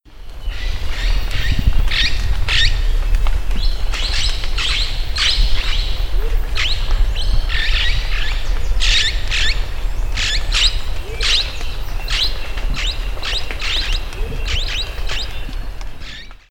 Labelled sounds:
Blue-headed Parrot (Pionus menstruus)
- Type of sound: call
- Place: Cristalino Jungle Lodge, MT, Brazil
- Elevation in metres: 260